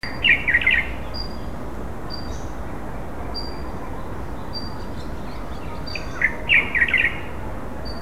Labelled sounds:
Sakhalin Leaf Warbler (Phylloscopus borealoides)
- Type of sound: call
- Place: Guang Zhou Shi, Guang Dong Sheng, China
- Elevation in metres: 50
- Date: 2022-04-08 08:30
- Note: From passive monitoring device LBird-01 of Natursence Ecology